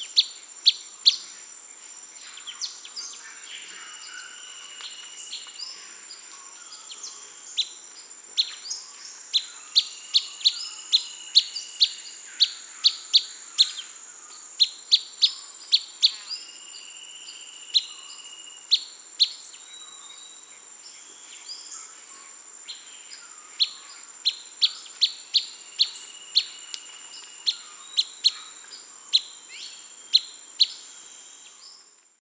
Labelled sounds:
Blackish Pewee (Contopus nigrescens)
- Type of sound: call